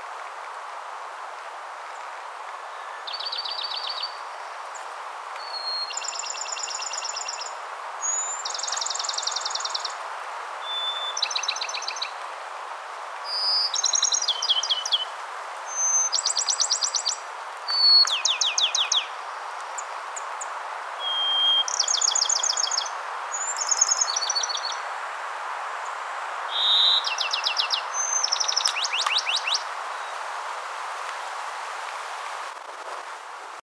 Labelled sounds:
Bachman's Sparrow (Peucaea aestivalis)